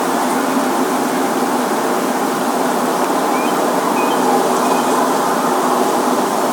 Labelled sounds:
Eurasian Stone-curlew (Burhinus oedicnemus)
- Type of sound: nocturnal flight call
- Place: Onnaing, Nord, Hauts-de-France, France
- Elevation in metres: 30
- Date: 2024-02-16 01:00